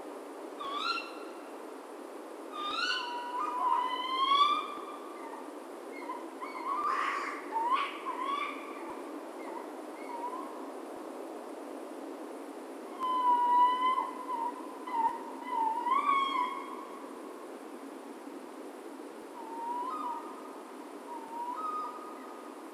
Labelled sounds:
Tawny Owl (Strix aluco)